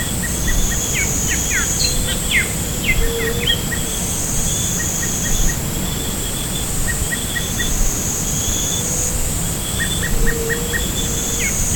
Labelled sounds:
Olivaceous Saltator (Saltator olivascens)